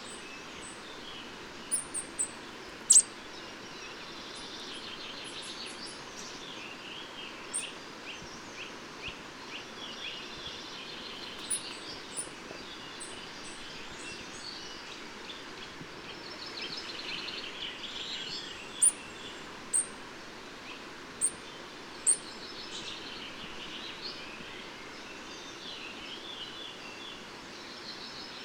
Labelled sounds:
Eurasian Nuthatch (Sitta europaea)
- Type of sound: call